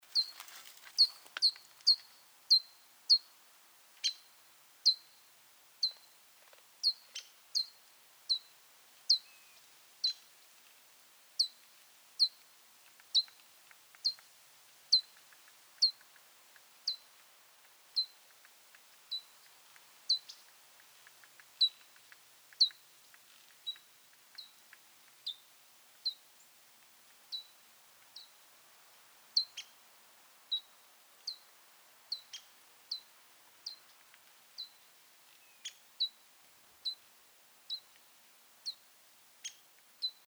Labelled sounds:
Abert's Towhee (Melozone aberti)
- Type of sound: call
- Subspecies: aberti
- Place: San Simon Cienega, Cochise County, Arizona, United States
- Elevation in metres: 1100
- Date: 2008-12-10 09:00
- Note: 1st cut of this individual; [previously used subspecies 'vorhiesi' used by Phillips et al. not used by IOC now]